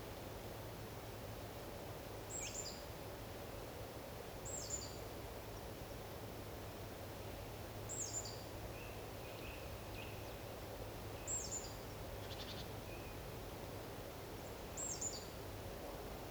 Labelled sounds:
Great Tit (Parus major)
- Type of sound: call